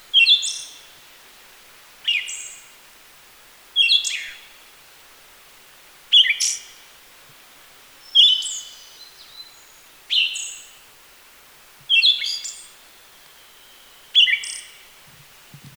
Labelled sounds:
Siberian Thrush (Geokichla sibirica)
- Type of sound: song